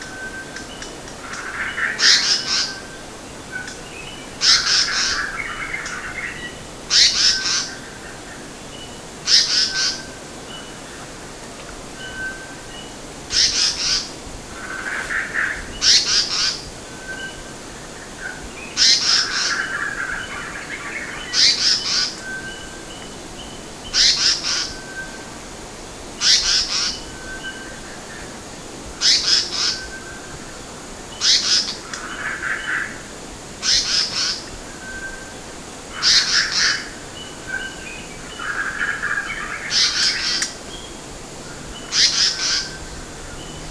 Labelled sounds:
Blue-mantled Crested Flycatcher (Trochocercus cyanomelas)
- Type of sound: call